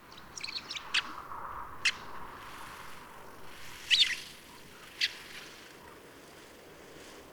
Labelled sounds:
Eurasian Tree Sparrow (Passer montanus)
- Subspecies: montanus